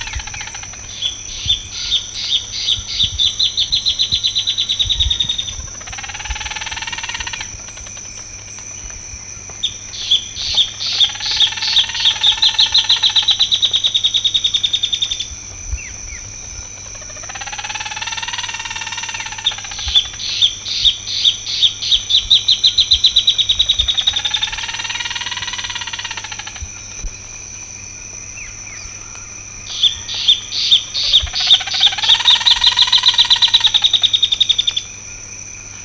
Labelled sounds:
Striated Antbird (Drymophila devillei)
- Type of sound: song
- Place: Cocha Cashu Biological Station, Manu National Park, Peru
- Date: 2001-09-08
- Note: Response to playback. Bird approached on playback. series of loud songs in response to playback. Habitat: Evergreen lowland forest, Flood plain forest. Ref: CC6B450